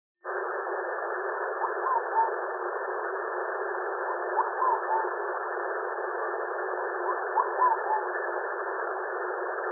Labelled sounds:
Ruddy Pigeon (Patagioenas subvinacea)
- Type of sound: song
- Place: Puerto Ayacucho, Raudal Atures, Rio Orinoco, Amazonas, Venezuela
- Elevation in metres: 40
- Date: 2011-03-23 09:00